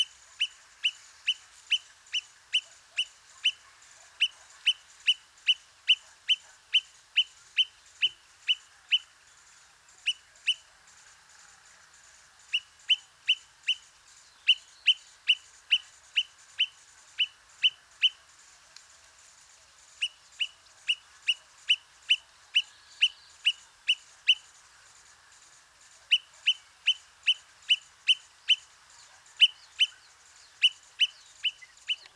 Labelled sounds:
Greater Pewee (Contopus pertinax)
- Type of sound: call
- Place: San Pablo Etla, San Pablo Etla, Oaxaca, Mexico
- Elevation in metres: 1700
- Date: 2021-10-20 09:00